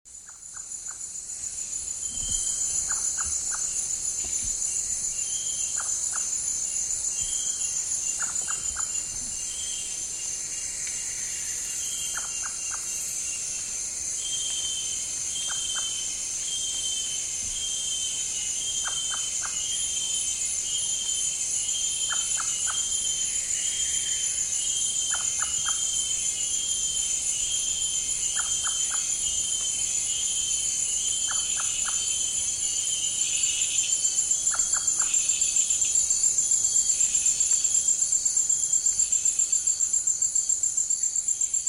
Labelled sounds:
Green-backed Trogon (Trogon viridis)
- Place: PNN Chiribiquete, cunaré- Amú, Colombia
- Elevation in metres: 350
- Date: 2001-01-02